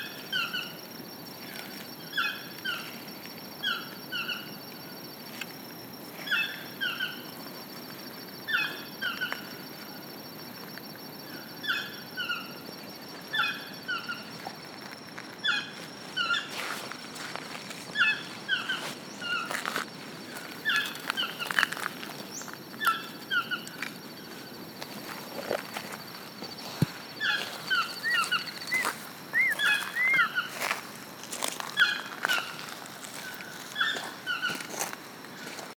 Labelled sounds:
Yellow-throated Toucan (Ramphastos ambiguus)
- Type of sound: song